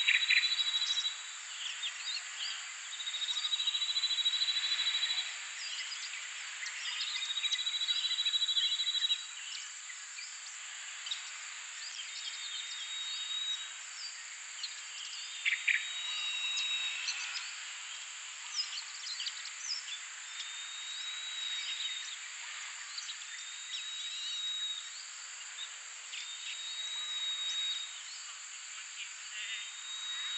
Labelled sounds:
Asian Brown Flycatcher (Muscicapa dauurica)
- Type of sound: subsong